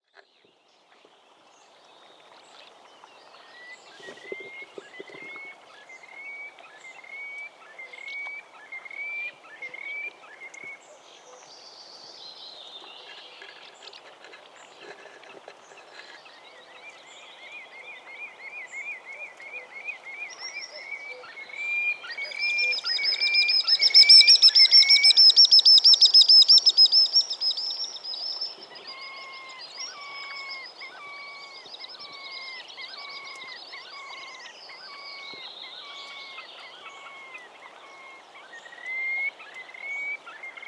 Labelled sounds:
Terek Sandpiper (Xenus cinereus)
- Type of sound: song
- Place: Vilhelmina Municipality, Västerbottens län, Sweden
- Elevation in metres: 600
- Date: 2021-06-19 07:50